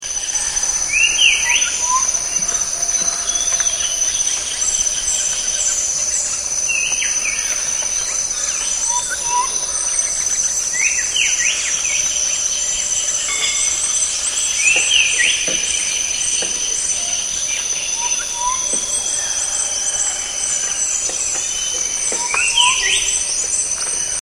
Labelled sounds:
Philippine Oriole (Oriolus steerii)
- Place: PICOP, Bislig, Mindanao, Philippines
- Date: 2009-05-04 07:00